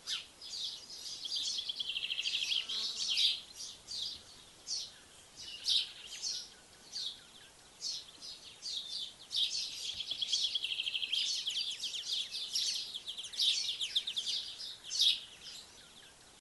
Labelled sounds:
House Sparrow (Passer domesticus)